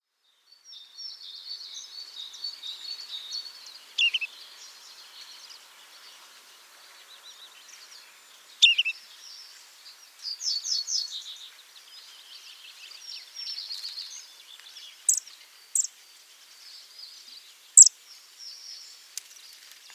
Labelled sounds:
European Pied Flycatcher (Ficedula hypoleuca)
- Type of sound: call
- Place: Hammervatnet, Levanger, Nord-Trøndelag, Norway
- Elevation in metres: 30
- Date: 2015-05-13 07:30